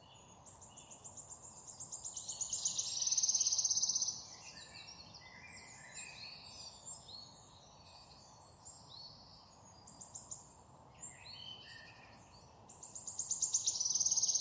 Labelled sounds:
Wood Warbler (Phylloscopus sibilatrix)
- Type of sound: song